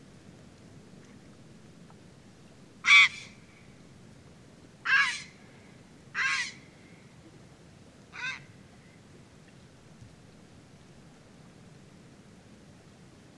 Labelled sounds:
Grey Heron (Ardea cinerea)
- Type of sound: nocturnal flight call
- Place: Ballyvoge, Cork, County Cork, Ireland
- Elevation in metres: 20
- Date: 2022-08-18 02:00